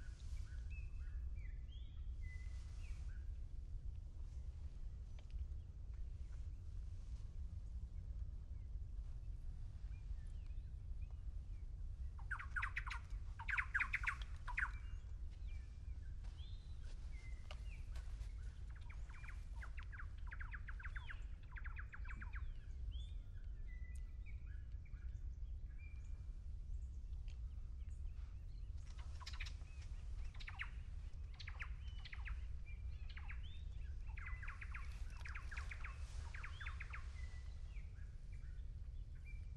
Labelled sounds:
Thrush-like Wren (Campylorhynchus turdinus)
- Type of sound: song